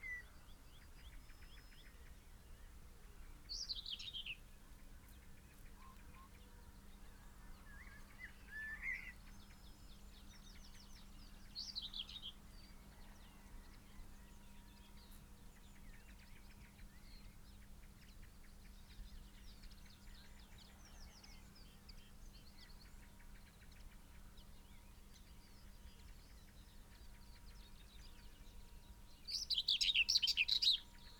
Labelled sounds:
Common Whitethroat (Curruca communis)
- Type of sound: song